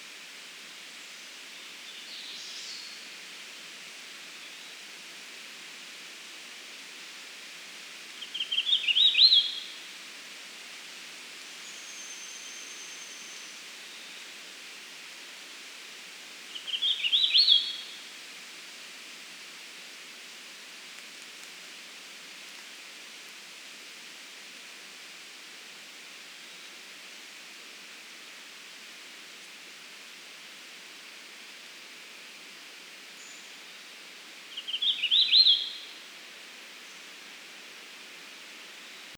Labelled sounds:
Hooded Warbler (Setophaga citrina)
- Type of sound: song